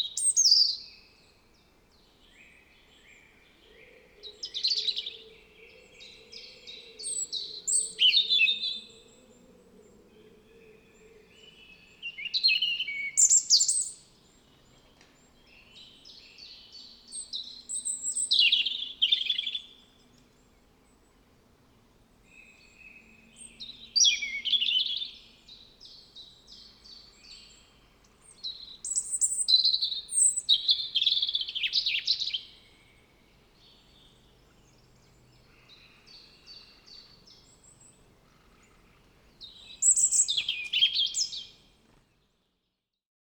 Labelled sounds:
European Robin (Erithacus rubecula)
- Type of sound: song